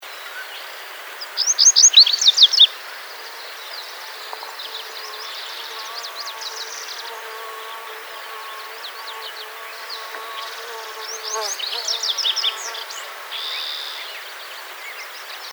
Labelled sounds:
Lazuli Bunting (Passerina amoena)
- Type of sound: song
- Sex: male
- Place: Mix Canyon, Solano County, California, United States
- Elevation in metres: 600
- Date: 2023-05-19 09:07
- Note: Same individual as 802837